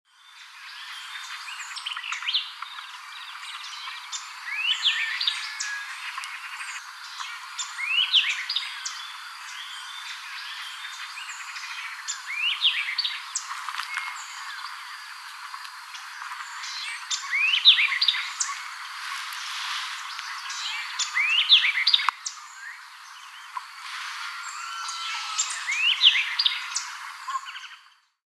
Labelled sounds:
White-eyed Vireo (Vireo griseus)
- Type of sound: song
- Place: Amatlán de los Reyes, Mexico
- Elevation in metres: 750
- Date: 2016-03-02 08:10